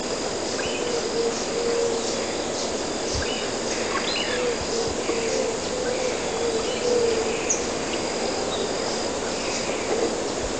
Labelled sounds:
Caribbean Dove (Leptotila jamaicensis)
- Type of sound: song
- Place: Cozumel Island, Quintana Roo, Mexico
- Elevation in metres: 0
- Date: 1998-12-01 07:00
- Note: ID certainty 100%. (Archiv. tape 71 side A track 57 seq. A)